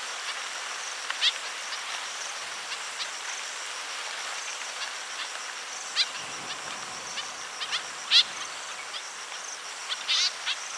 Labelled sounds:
Ashy Woodswallow (Artamus fuscus)